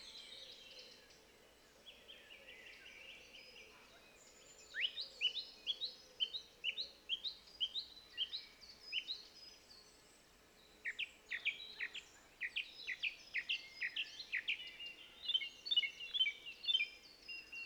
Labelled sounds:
Song Thrush (Turdus philomelos)